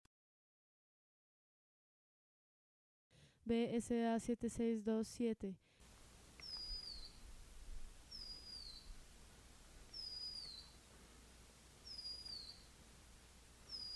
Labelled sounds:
Band-winged Nightjar (Systellura longirostris)
- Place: La Cristalina, Colombia
- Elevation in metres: 3100
- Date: 2002-02-21